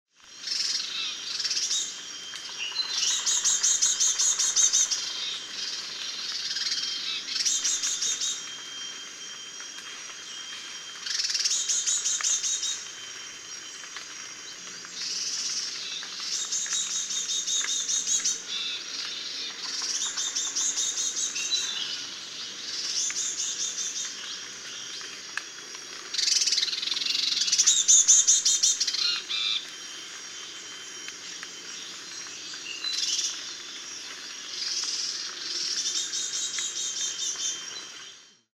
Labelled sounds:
White-bellied Erpornis (Erpornis zantholeuca)
- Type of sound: call
- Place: Rainforest Discovery Center, Sepilok, Sabah, Borneo, Malaysia
- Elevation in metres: 20
- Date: 2017-02-11 06:30